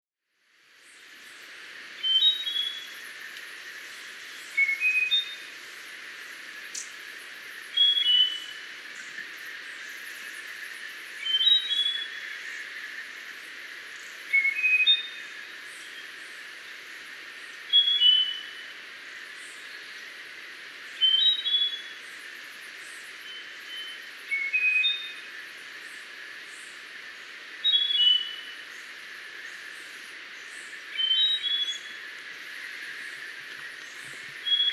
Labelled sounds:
Slaty-backed Nightingale-Thrush (Catharus fuscater)
- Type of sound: song
- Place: Tapantí NP, Cartago, Costa Rica
- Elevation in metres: 1250
- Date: 2010-03-17 05:40